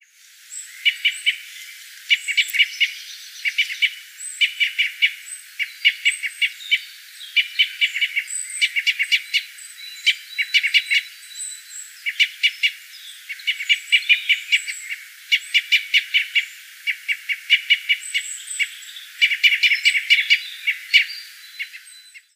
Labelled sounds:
Red Crossbill (Loxia curvirostra)
- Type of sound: call
- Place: Riesewohld, Dithmarschen, Schleswig-Holstein, Germany
- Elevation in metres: 25
- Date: 2008-04-06